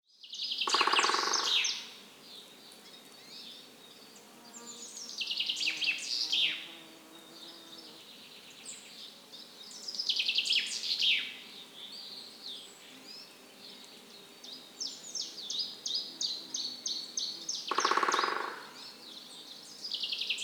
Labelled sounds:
Great Spotted Woodpecker (Dendrocopos major)
- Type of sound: drumming
- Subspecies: poelzami
- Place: Darkesh, Maneh Va Samalqan, North Khorasan Province, Iran
- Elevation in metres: 1800
- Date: 2022-04-30 12:30